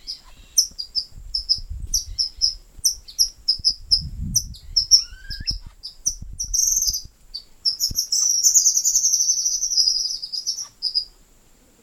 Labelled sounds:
White-throated Kingbird (Tyrannus albogularis)
- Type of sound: song